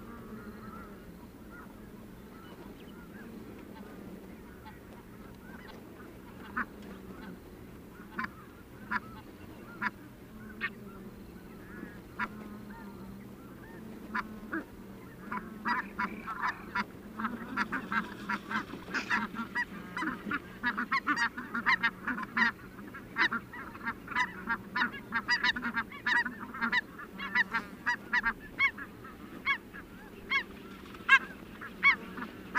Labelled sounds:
Ross's Goose (Anser rossii)